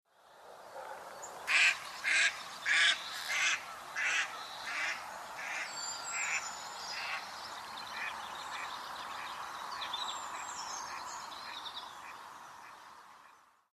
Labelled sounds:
Mallard (Anas platyrhynchos)
- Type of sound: call
- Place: Margem do Rio Minho, Vila Nova de Cerveira, Viana do Castelo, Portugal
- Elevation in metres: 0
- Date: 2020-02-15 07:38